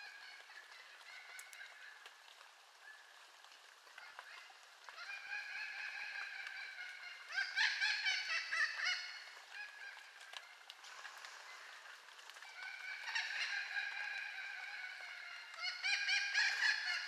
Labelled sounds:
Eared Quetzal (Euptilotis neoxenus)
- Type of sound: song